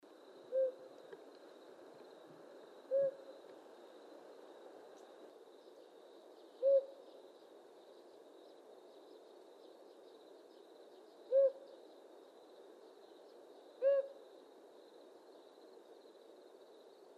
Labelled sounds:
Flammulated Owl (Psiloscops flammeolus)
- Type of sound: song
- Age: adult
- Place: Snake Creek, Great Basin N.P., Nevada, United States
- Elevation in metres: 2000
- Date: 2018-06-09 04:29
- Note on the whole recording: interval altered at 0:05; seen in flight only; individual number 1 of two